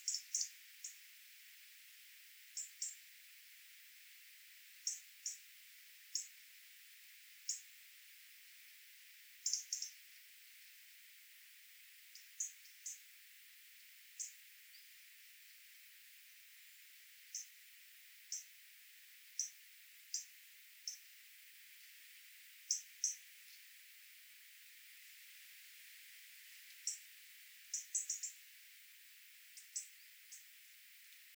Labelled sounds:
European Robin (Erithacus rubecula)
- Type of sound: call